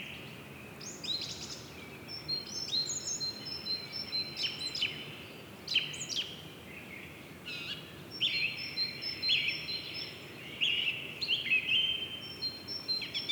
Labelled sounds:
Song Thrush (Turdus philomelos)
- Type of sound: song